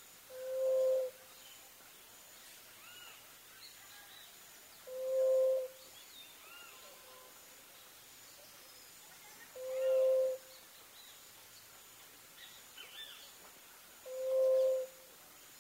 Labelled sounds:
Grey-fronted Dove (Leptotila rufaxilla)
- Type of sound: song